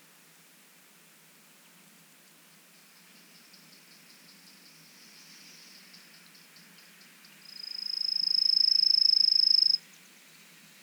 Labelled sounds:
Chipping Sparrow (Spizella passerina)
- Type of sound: song